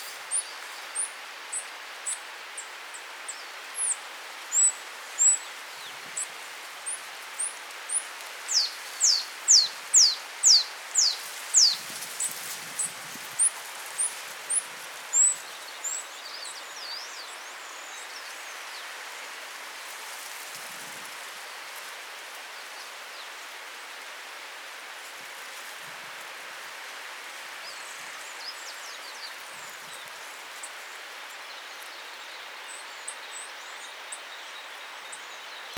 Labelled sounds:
White-browed Hemispingus (Kleinothraupis auricularis)
- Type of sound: song